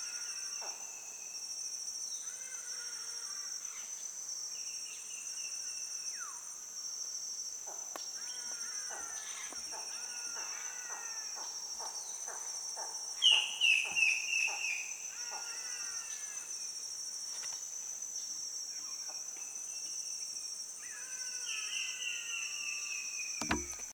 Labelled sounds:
Blue-breasted Kingfisher (Halcyon malimbica)
- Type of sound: call